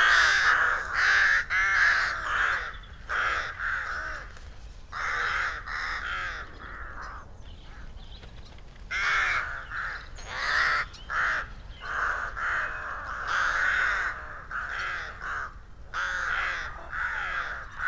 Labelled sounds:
Rook (Corvus frugilegus)